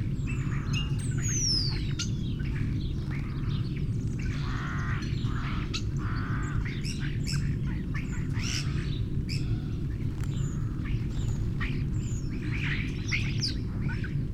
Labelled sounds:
Common Starling (Sturnus vulgaris)